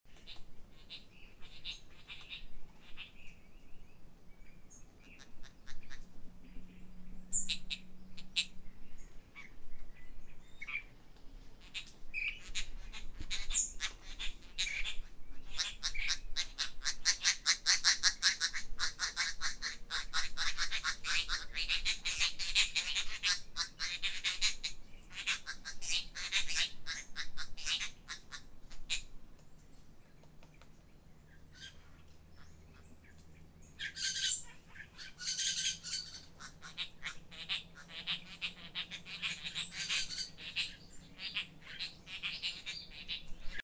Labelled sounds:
Masked Tityra (Tityra semifasciata)
- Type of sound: call
- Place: SE of Sayulita Nayarit Mexico, Mexico
- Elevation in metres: 40
- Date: 2008-12-10
- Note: 3-5 tityras in nearby tree